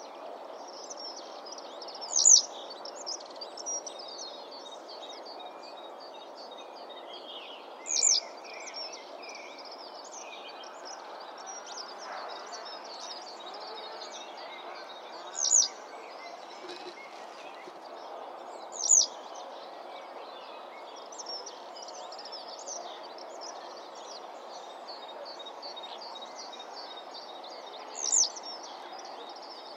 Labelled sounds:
Western Yellow Wagtail (Motacilla flava)
- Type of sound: call